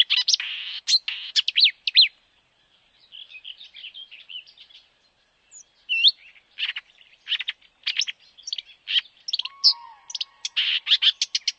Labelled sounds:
Marsh Warbler (Acrocephalus palustris)